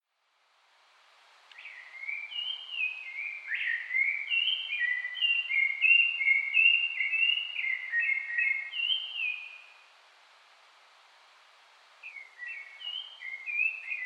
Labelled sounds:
Rufous-bellied Thrush (Turdus rufiventris)
- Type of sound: song
- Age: adult
- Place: EKD, Comuna 2, Buenos Aires, Argentina
- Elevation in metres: 20
- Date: 2020-12-19 17:22